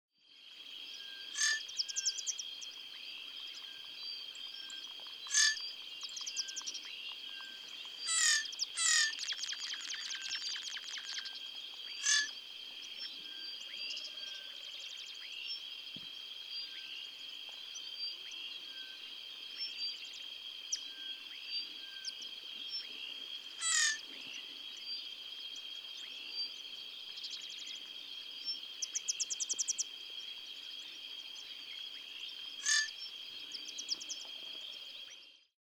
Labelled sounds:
Marsh Widowbird (Euplectes hartlaubi)
- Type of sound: song
- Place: Mutinondo Wilderness area, Northern Province, Zambia
- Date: 2017-12-13 05:30